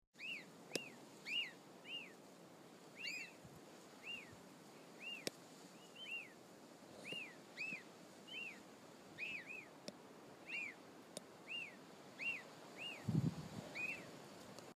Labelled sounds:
Chilean Elaenia (Elaenia chilensis)
- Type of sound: song
- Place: El Chaltén, Lago Argentino Department, Santa Cruz, Argentina
- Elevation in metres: 400
- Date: 2015-01-25 13:30